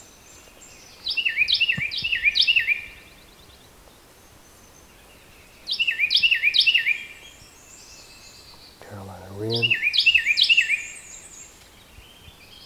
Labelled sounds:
Carolina Wren (Thryothorus ludovicianus)
- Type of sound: song